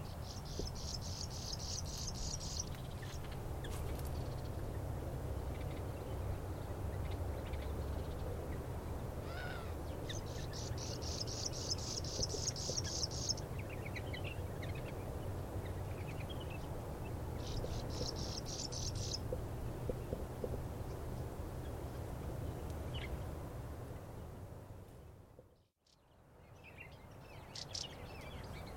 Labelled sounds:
Delicate Prinia (Prinia lepida)
- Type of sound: call